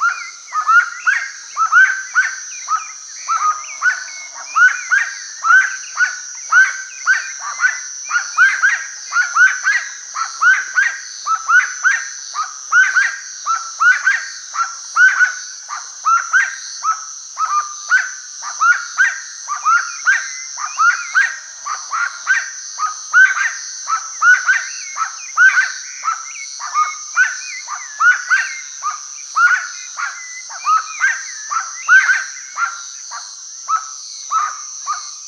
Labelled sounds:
Slaty-breasted Wood Rail (Aramides saracura)
- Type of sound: song